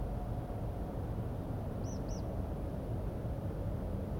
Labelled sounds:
Tree Pipit (Anthus trivialis)
- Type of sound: nocturnal flight call
- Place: Bodegraven, Bodegraven-Reeuwijk, Zuid-Holland, Netherlands
- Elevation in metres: 0
- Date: 2023-09-15 2:49